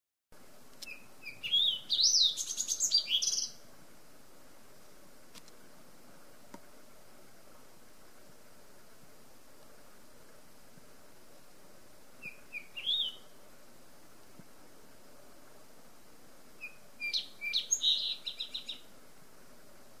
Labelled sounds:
Sooty Fox Sparrow (Passerella unalaschcensis)
- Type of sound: song
- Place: Hakai, Calvert Island, BC, Canada
- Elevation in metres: 10
- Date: 2014-06-07 20:30